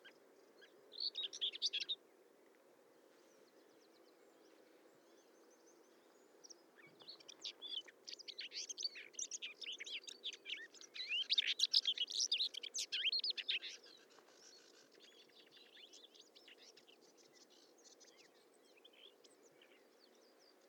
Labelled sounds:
Common Whitethroat (Curruca communis)
- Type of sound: imitation, song
- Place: Tacumshane, Wexford, County Wexford, Ireland
- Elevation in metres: 0
- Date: 2022-05-07 17:00